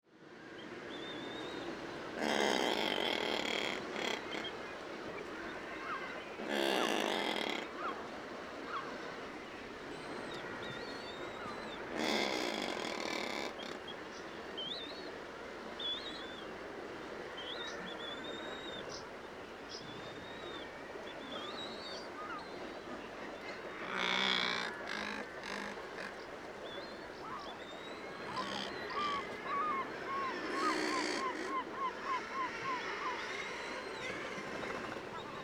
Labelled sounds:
Razorbill (Alca torda)
- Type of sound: call
- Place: Stora Karlsö, Gotland, Sweden
- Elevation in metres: 30
- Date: 2018-07-06 16:30
- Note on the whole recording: Call from breeding clif